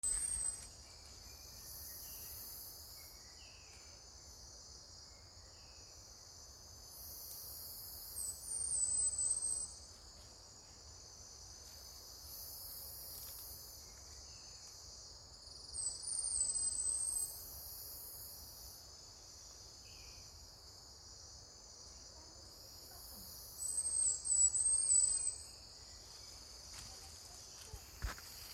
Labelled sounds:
Sierra Madre Ground Warbler (Robsonius thompsoni)
- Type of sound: song
- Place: Baggao, Cagayan, Cagayan Valley, Philippines
- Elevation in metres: 190
- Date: 2022-02-27 09:00